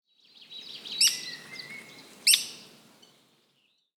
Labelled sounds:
Great Spotted Woodpecker (Dendrocopos major)
- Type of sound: call
- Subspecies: poelzami
- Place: Darkesh, Maneh Va Samalqan, North Khorasan Province, Iran
- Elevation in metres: 1800
- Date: 2022-04-30 11:00